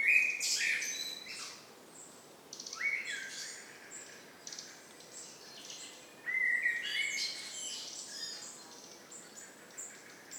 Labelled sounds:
Common Blackbird (Turdus merula)
- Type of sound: song